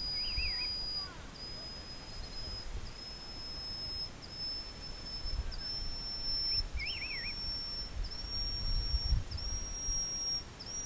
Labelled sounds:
Yellow-bellied Bush Warbler (Horornis acanthizoides)